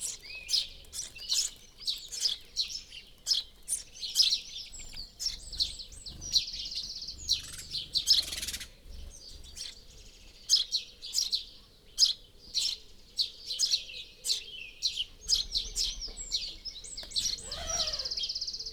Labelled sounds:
Eurasian Tree Sparrow (Passer montanus)
- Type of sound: call